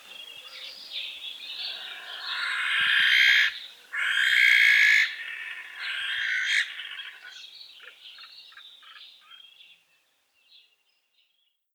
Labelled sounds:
Western Barn Owl (Tyto alba)
- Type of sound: call
- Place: Klerksdorp, Southern DC, North West, South Africa
- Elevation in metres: 1400
- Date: 2019-02-24 05:30
- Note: Bird calling from entrance to reserve